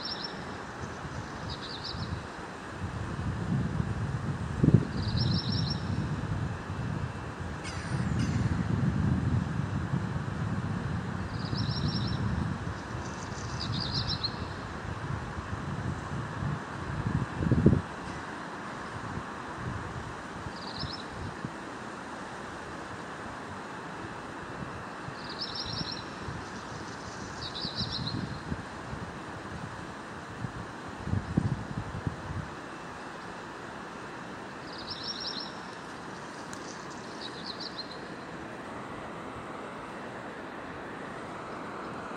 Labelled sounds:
Black Redstart (Phoenicurus ochruros)
- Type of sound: song